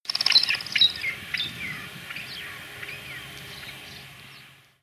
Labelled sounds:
Barbary Partridge (Alectoris barbara)
- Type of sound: flight call
- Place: Toubkal National Park (near Oukaimeden), Al Haouz, Marrakesh-Tensift-El Haouz, Morocco
- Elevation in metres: 2600
- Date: 2014-03-07 08:30
- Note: flushed bird